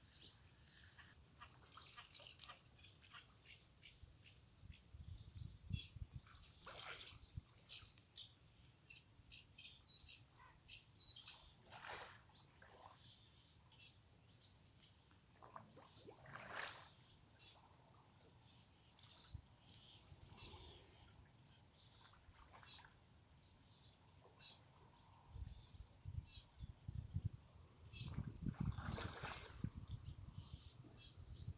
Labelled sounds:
Eurasian Reed Warbler (Acrocephalus scirpaceus)
- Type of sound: begging call